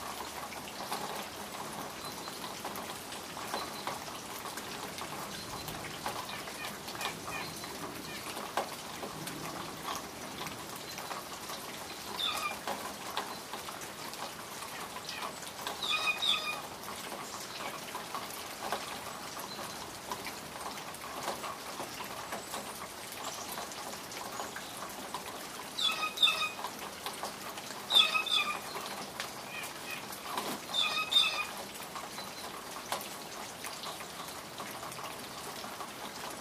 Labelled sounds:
Blue Jay (Cyanocitta cristata)
- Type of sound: call